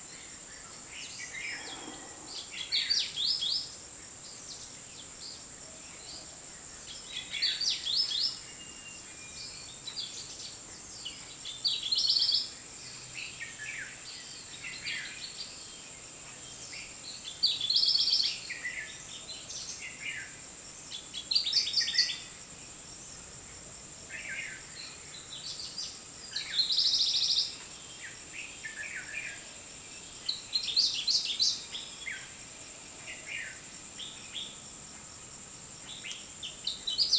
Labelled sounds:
Grey-crowned Warbler (Phylloscopus tephrocephalus)